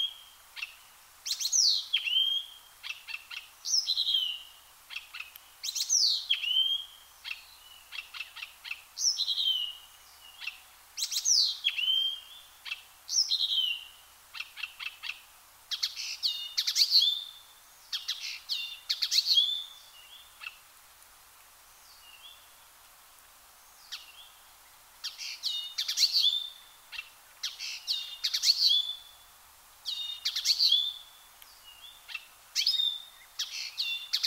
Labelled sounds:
Blyth's Reed Warbler (Acrocephalus dumetorum)